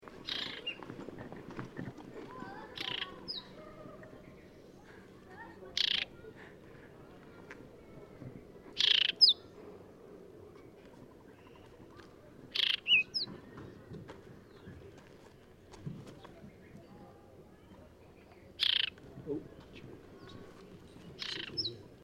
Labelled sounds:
Little Rock Thrush (Monticola rufocinereus)
- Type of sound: call
- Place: Tanomah Tourist Park, Aseer Province, Saudi Arabia
- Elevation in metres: 2300
- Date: 2022-08-18 12:00